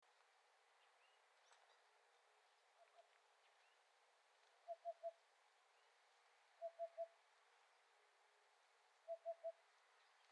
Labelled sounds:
Eurasian Hoopoe (Upupa epops)
- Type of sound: song
- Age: adult
- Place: Haiwan Forest Park, Fengxian, Shanghai, China
- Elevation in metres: 0
- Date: 2023-02-19 10:44